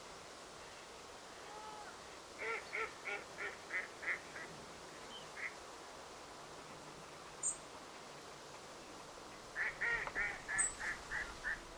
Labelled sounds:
Mallard (Anas platyrhynchos)
- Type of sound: call